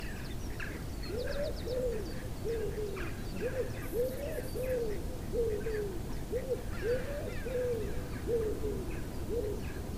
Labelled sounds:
Common Wood Pigeon (Columba palumbus)
- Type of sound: call
- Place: 's-Gravenzande, Westland, Zuid-Holland, Netherlands
- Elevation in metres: 0
- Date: 2021-06-13 05:22